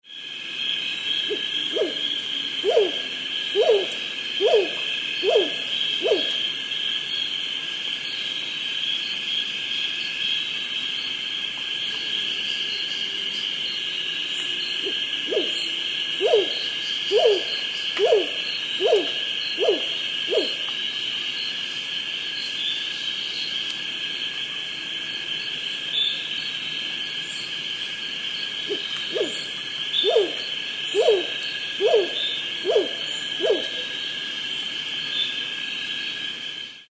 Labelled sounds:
Mottled Owl (Strix virgata)
- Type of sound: song
- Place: Casa Carder, Serrania Alto El Nudo, Dosquebradas, Risaralda, Colombia @ (4.8693, -75.7061), Colombia
- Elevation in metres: 2000
- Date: 2019-10-08 21:00